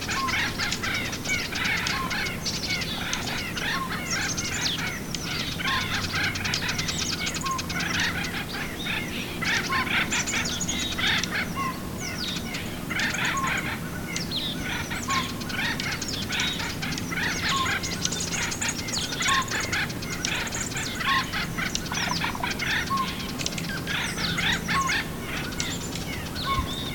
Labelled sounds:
Northern Pygmy Owl (Glaucidium californicum)
- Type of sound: call